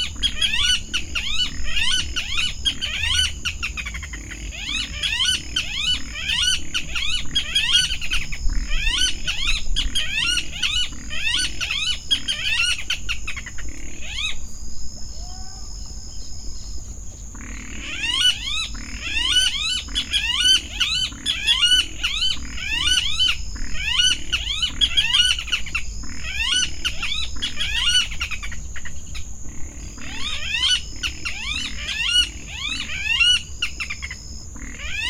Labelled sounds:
Blackish Rail (Pardirallus nigricans)
- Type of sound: alarm call